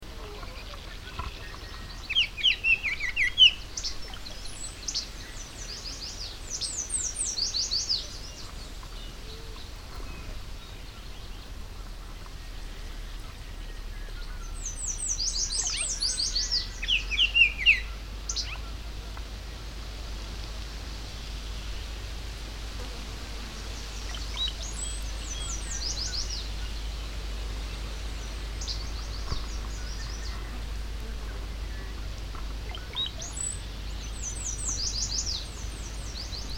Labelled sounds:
Baltimore Oriole (Icterus galbula)
- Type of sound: call, song
- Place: 3 km south of Fishing Lake, SK, Canada
- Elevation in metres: 550
- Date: 2013-06-04 09:53